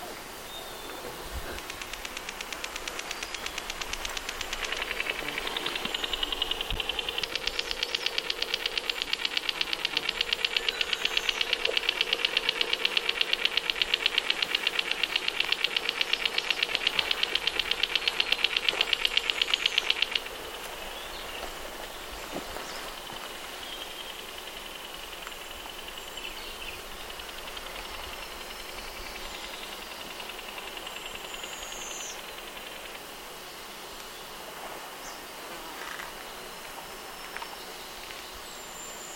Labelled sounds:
Brown Bush Warbler (Locustella luteoventris)
- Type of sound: song
- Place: Foping Nature Reserve, Qinling Mountains, Shaanxi, China
- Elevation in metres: 1600
- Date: 2015-05-27 10:00